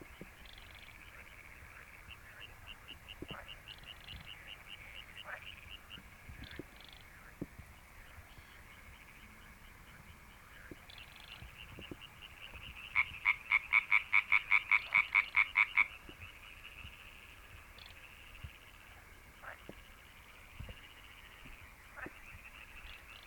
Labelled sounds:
Baillon's Crake (Zapornia pusilla)
- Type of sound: song
- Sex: male
- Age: adult
- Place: Arrondissement d'Abbeville (near Ponthoile), Somme, Hauts-de-France, France
- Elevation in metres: 0
- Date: 2021-05-29 00:22
- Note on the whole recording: Two singing males witch responding to each other